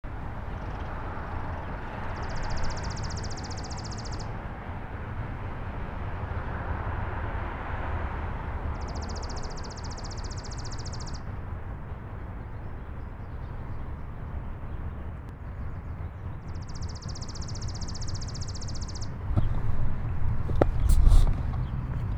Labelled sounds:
Chipping Sparrow (Spizella passerina)
- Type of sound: alarm call, call
- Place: High Park, Toronto, Toronto Division, Ontario, Canada
- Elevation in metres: 110
- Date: 2018-06-07 06:30
- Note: breeding plumage